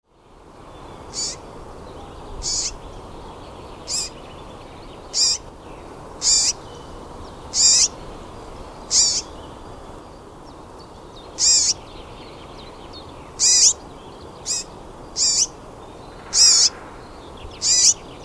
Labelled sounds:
European Serin (Serinus serinus)
- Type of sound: call, flight call, song
- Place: Viernheimer Heide, Germany
- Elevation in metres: 98
- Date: 2010-04-05 10:50
- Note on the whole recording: male serin feeding and giving a long sequence of calls, then a short burst of song, then it flies off with flight calls. Recording Equipment:Telinga Pro 7, Tascam HDP2